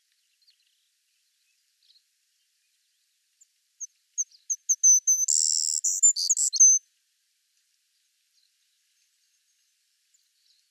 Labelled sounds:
Savannah Sparrow (Passerculus sandwichensis)
- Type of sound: song